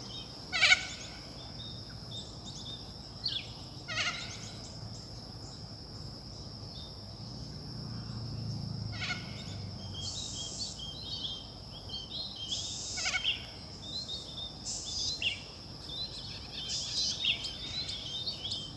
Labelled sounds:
Golden-headed Cisticola (Cisticola exilis)